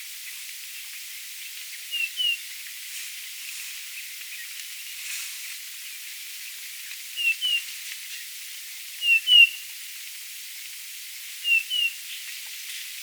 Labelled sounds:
Grey-headed Bullfinch (Pyrrhula erythaca)
- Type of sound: call